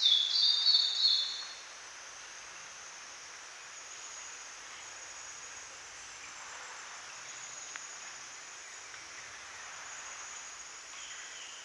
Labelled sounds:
Yellow-bellied Longbill (Toxorhamphus novaeguineae)